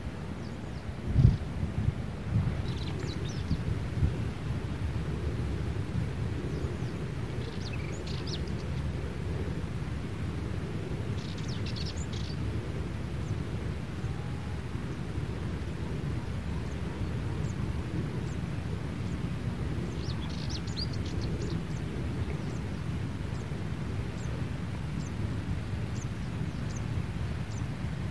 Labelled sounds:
Moltoni's Warbler (Curruca subalpina)
- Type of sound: alarm call, call, song
- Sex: male
- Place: Arles, Bouches-du-Rhône, Provence-Alpes-Côte d'Azur, France
- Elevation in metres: 0
- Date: 2017-05-13 09:00